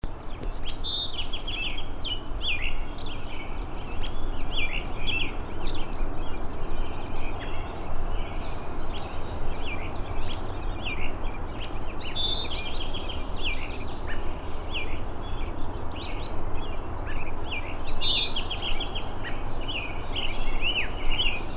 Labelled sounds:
American Robin (Turdus migratorius)
- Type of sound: Recorded on a Marantz PMD661 recorder using a Sennheiser ME66 microphone. playback-used:no